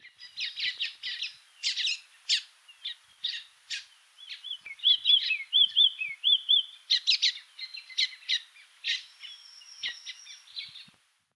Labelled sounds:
Black Bulbul (Hypsipetes leucocephalus)
- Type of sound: flight call
- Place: Phou Sam Soum, Xiangkhouang Province, Laos
- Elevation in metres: 2400
- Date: 2021-01-19 08:30
- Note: Small group flying over; mostly white-headed birds